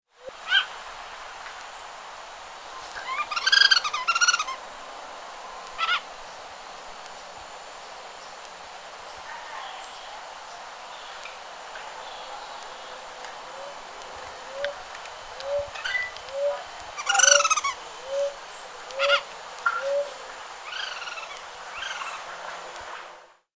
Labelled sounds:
Apical Flycatcher (Myiarchus apicalis)
- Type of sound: call
- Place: Bolombolo, Antioquia, Colombia
- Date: 2011-02-05 12:00